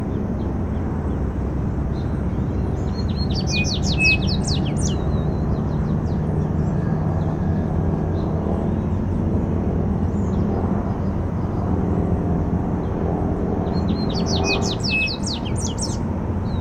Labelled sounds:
Striped Cuckoo (Tapera naevia)
- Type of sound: song
- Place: Barbosa, Antioquia, Colombia
- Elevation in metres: 1500
- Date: 2015-11-20 07:00
- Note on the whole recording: Observado cerca a la carretera que conduce a la Hidroelectrica La Tasajera